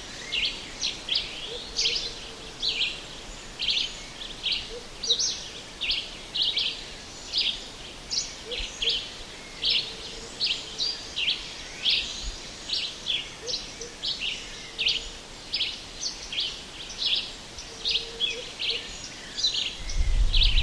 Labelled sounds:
Yellow-green Vireo (Vireo flavoviridis)
- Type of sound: song